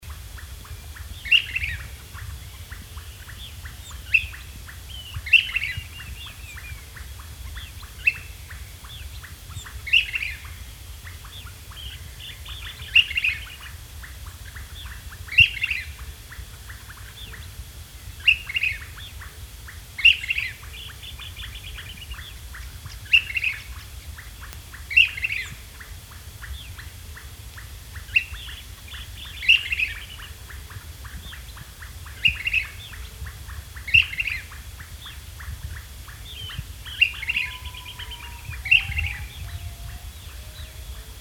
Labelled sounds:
Brown-crested Flycatcher (Myiarchus tyrannulus)
- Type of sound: dawn song
- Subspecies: tyrannulus
- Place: Salta: Gallinato, 1370 m, Argentina
- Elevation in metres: 1400
- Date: 2015-11-03 06:05